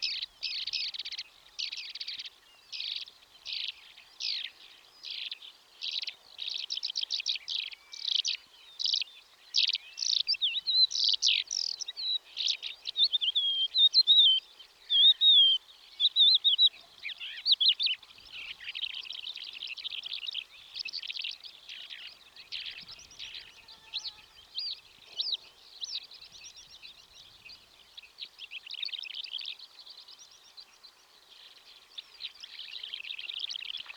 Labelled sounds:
Mediterranean Short-toed Lark (Alaudala rufescens)
- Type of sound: song